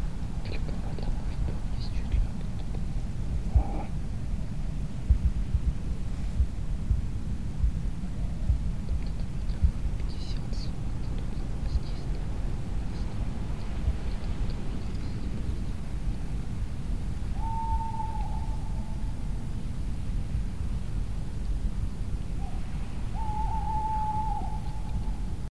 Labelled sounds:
Tawny Owl (Strix aluco)
- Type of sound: song